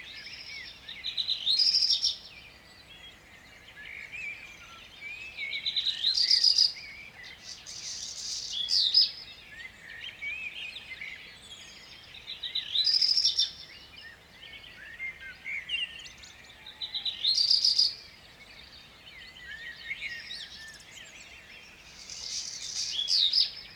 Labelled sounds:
Black Redstart (Phoenicurus ochruros)